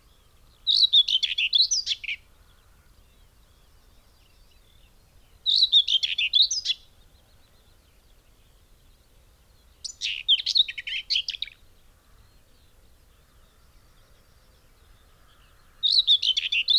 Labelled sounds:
Common Whitethroat (Curruca communis)